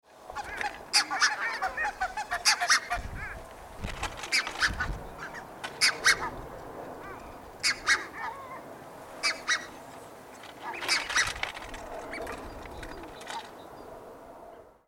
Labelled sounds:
Red-breasted Goose (Branta ruficollis)
- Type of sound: call
- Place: London Wetland Centre, Barnes, London, United Kingdom
- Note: Captive bird in an outdoor collection